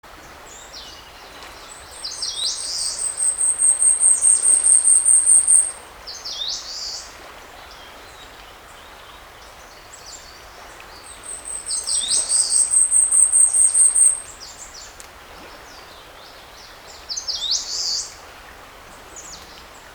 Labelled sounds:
Asian Stubtail (Urosphena squameiceps)
- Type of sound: song
- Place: Mikhaylovskiy rayon, Primorskiy kray, Russian Federation
- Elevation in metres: 260
- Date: 2016-05-13 10:00